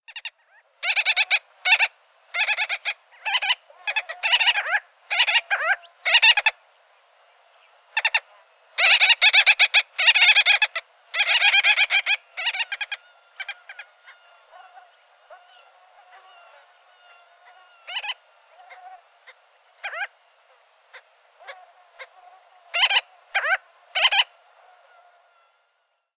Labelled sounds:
Gull-billed Tern (Gelochelidon nilotica)
- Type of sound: flight call
- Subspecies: nilotica
- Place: Balyksor lake, Aqmola province, Kazakhstan
- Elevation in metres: 320
- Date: 2013-05-08 07:30
- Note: With the inevitable mosquitoes always audible